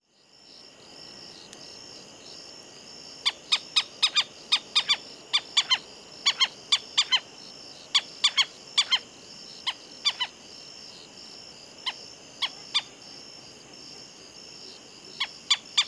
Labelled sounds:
Little Owl (Athene noctua)
- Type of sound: call
- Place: Marjal dels Moros (Sagunt), Valencia, Comunidad Valenciana, Spain
- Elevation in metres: 0
- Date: 2020-07-07 03:25
- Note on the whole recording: Grabado cerca del nido, en la zona perimetral del marjal